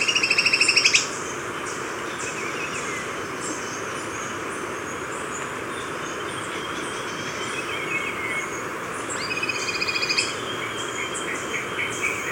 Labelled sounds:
White-throated Spadebill (Platyrinchus mystaceus)
- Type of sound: song